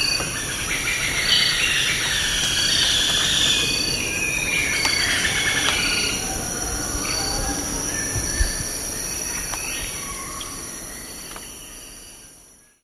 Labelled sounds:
Buff-necked Woodpecker (Meiglyptes tukki)